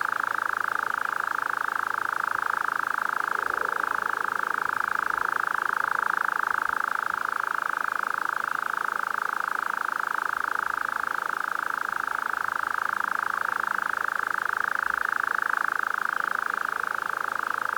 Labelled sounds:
Rufous-cheeked Nightjar (Caprimulgus rufigena)
- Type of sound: song